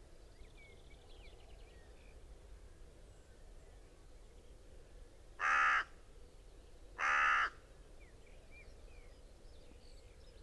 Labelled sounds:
Carrion Crow (Corvus corone)
- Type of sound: call